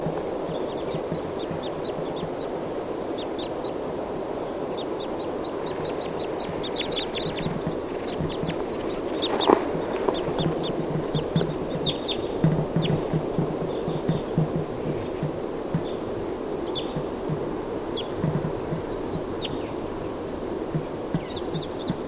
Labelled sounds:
Red Crossbill (Loxia curvirostra)
- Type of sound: song
- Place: Cloud Burst Summit, San Gabriel Mountains, Los Angeles County, California, United States
- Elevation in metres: 2100
- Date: 2017-08-12 17:08